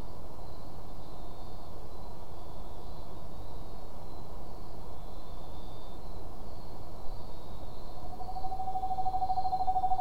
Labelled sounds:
Foothill Screech Owl (Megascops roraimae)